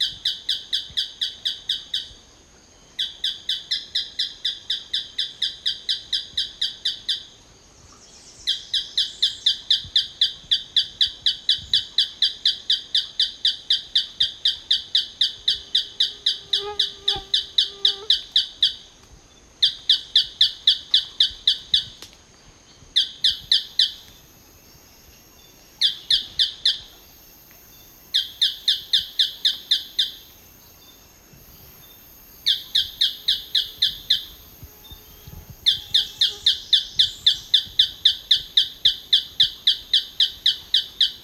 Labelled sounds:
Western Woodhaunter (Automolus virgatus)
- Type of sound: song